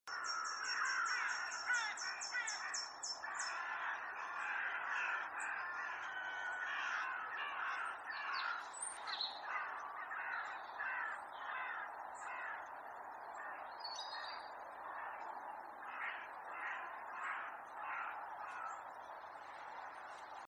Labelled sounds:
Carrion Crow (Corvus corone)
- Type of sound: call
- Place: Margem do Rio Minho, Vila Nova de Cerveira, Viana do Castelo, Portugal
- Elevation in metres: 0
- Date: 2019-02-02 12:23